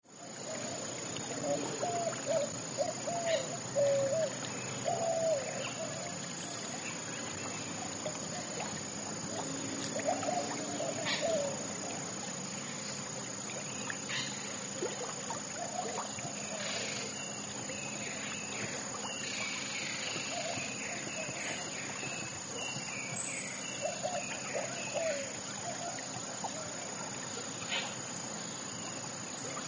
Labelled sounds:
White-winged Dove (Zenaida asiatica)
- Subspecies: mearnsi
- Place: motagua valley, Guatemala
- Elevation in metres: 300
- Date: 2011-01-16 07:00